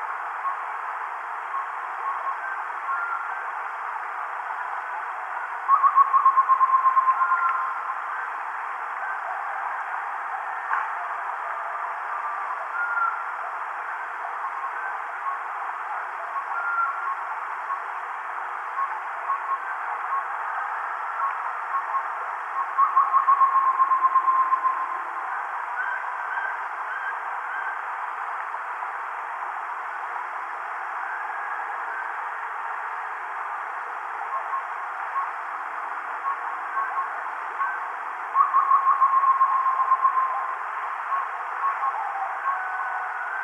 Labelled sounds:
Collared Owlet (Taenioptynx brodiei)
- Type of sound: song